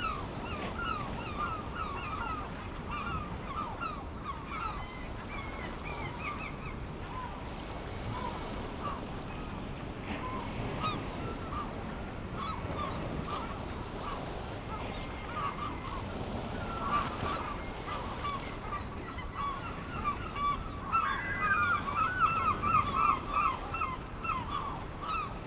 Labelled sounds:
European Herring Gull (Larus argentatus)